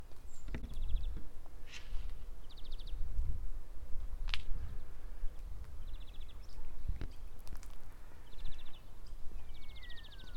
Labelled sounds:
European Greenfinch (Chloris chloris)
- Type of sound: song
- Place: Tarragonès (near Cambrils), Tarragona, Catalunya, Spain
- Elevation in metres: 30
- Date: 2020-05-08 09:30